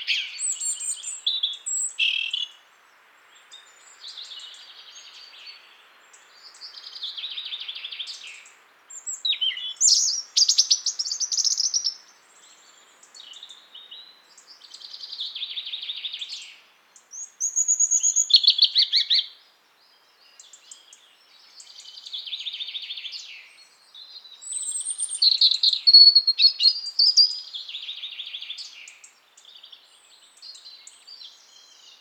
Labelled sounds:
European Robin (Erithacus rubecula)
- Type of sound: song